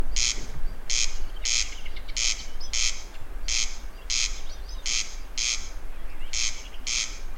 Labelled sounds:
Corn Crake (Crex crex)
- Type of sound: song
- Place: Gmina Jaśliska (near Wola Wyżna), krośnieński, Województwo podkarpackie, Poland
- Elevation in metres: 550
- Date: 2018-05-04 20:15